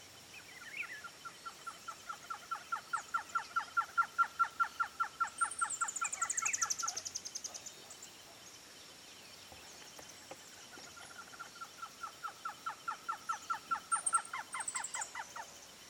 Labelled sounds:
Blue-crowned Trogon (Trogon curucui)
- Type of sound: song
- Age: adult
- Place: Porto Franco, Maranhão Ecopousada Brasil, Brazil
- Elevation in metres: 280
- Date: 2022-12-01 7:04
- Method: in the hand